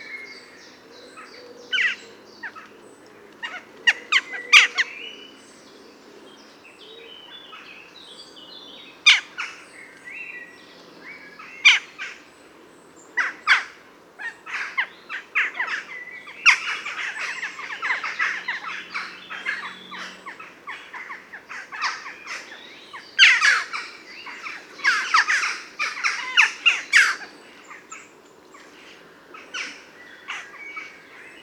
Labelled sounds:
Western Jackdaw (Coloeus monedula)
- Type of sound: call